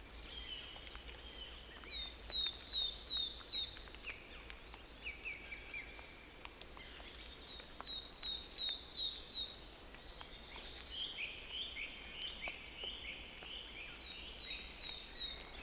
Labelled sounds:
Willow Tit (Poecile montanus)
- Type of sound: song